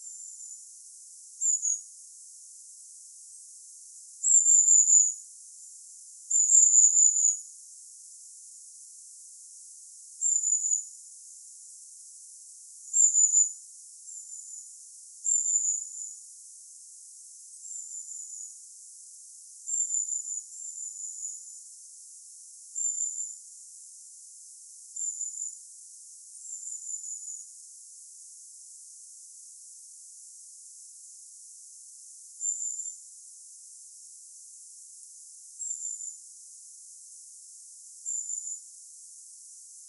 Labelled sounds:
Long-tailed Tit (Aegithalos caudatus)
- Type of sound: call